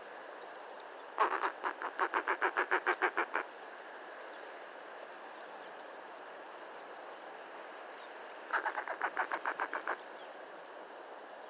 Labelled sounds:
Roseate Spoonbill (Platalea ajaja)
- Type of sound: call